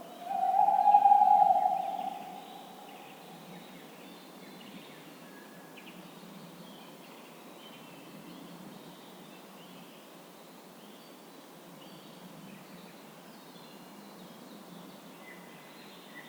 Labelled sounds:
Tawny Owl (Strix aluco)
- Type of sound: song